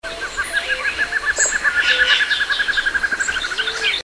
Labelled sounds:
Barred Antshrike (Thamnophilus doliatus)
- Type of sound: song
- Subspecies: intermedius
- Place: Tikal National Park, old airstrip, Peten, Guatemala
- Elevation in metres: 240
- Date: 2013-03-11 08:00
- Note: Unseen bird along the old airstrip